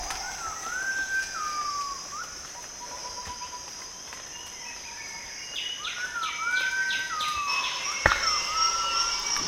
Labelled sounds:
Black-throated Wren-Babbler (Turdinus atrigularis)
- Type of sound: song
- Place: Sabah; Danum Valley Conservation Area, Malaysia
- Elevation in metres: 550
- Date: 2018-02-23 07:00